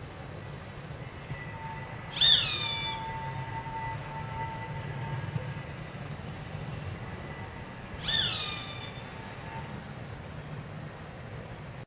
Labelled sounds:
Roadside Hawk (Rupornis magnirostris)
- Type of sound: call